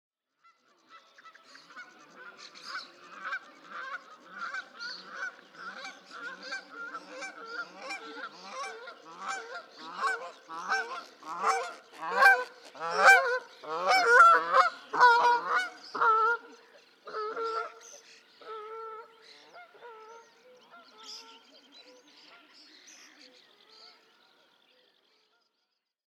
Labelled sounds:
Canada Goose (Branta canadensis)
- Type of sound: call
- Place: Sala Municipality, Västmanland County, Sweden
- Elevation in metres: 60
- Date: 2022-06-04 08:00